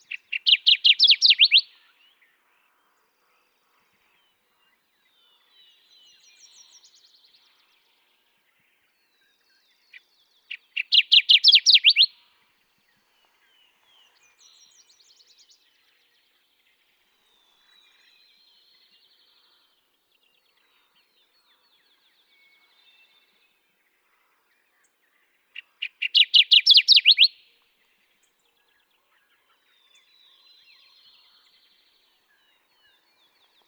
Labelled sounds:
Kirtland's Warbler (Setophaga kirtlandii)
- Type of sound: song